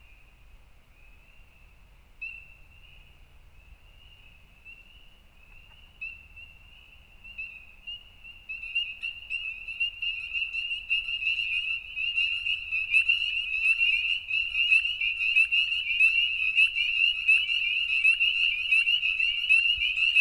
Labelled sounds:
Spring Peeper (Pseudacris crucifer)
- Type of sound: advertisement call
- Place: Brushy Lake, Winston County, Alabama, United States
- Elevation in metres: 190
- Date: 2024-03-03 19:30